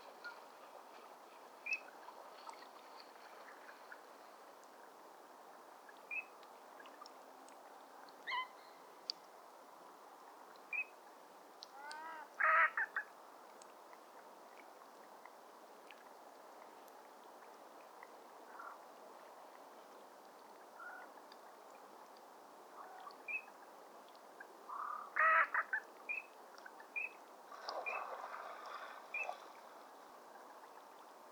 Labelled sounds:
Eurasian Teal (Anas crecca)